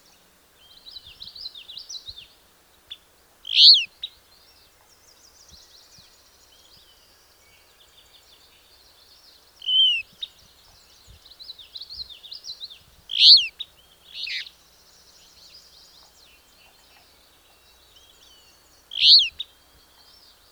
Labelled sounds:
Alder Flycatcher (Empidonax alnorum)
- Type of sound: call